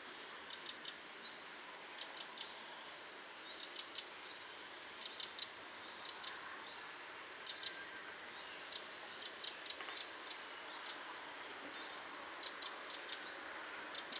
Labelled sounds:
Eurasian Wren (Troglodytes troglodytes)
- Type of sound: alarm call